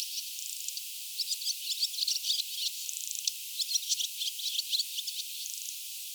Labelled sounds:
Barn Swallow (Hirundo rustica)
- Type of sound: song
- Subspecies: tytleri
- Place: Baikal Ringing Station, Tankhoy, Irkutsk, Russian Federation
- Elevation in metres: 440
- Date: 2018-06-09 07:25